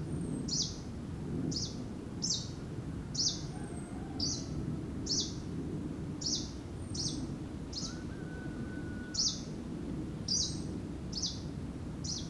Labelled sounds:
Greenish Warbler (Phylloscopus trochiloides)
- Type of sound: call